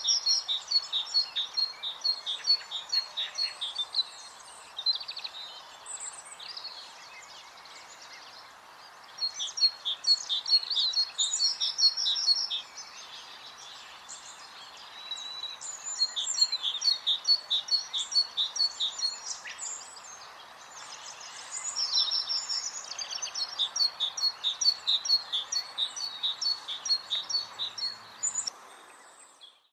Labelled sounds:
Great Tit (Parus major)